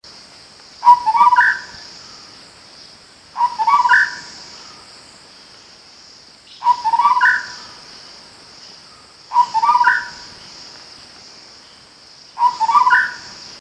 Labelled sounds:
Sri Lanka Scimitar Babbler (Pomatorhinus melanurus)
- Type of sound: song
- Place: Sinharaja, Sri Lanka
- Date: 2000-03-05